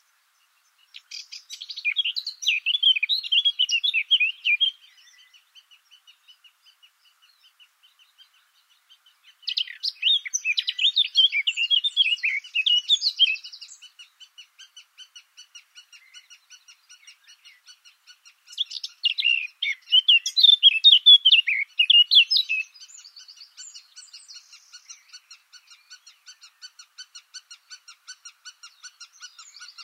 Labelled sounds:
Eurasian Blackcap (Sylvia atricapilla)
- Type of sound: song